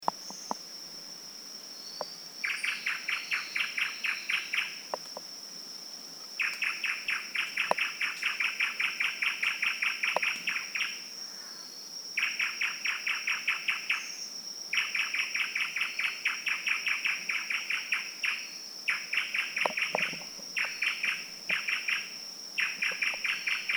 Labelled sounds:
Blue-backed Manakin (Chiroxiphia pareola)
- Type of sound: call
- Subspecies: pareola
- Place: Santa Cruz Cabrália, Bahia, Brazil
- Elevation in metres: 130
- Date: 2013-05-11 06:30
- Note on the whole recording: FNJV 30079 - Casa da Floresta